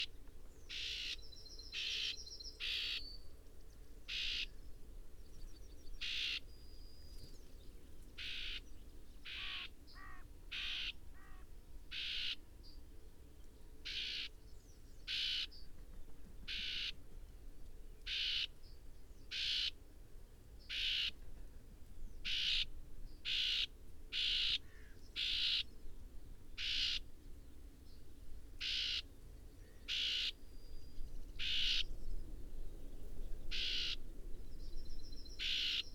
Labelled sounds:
Common Whitethroat (Curruca communis)
- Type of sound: call
- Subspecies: communis
- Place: Ryedale District (near West Lutton), North Yorkshire, England, United Kingdom
- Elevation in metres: 90
- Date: 2018-07-17 06:06